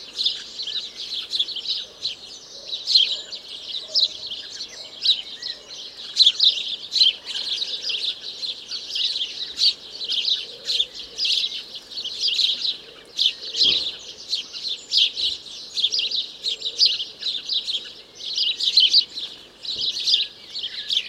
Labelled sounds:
House Sparrow (Passer domesticus)